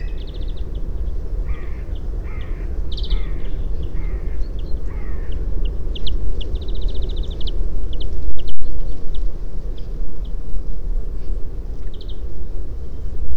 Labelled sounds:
European Greenfinch (Chloris chloris)
- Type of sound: flight call
- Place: Tacumshin Lake (East End), County Wexford, Ireland
- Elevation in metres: 0
- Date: 2022-12-01 16:00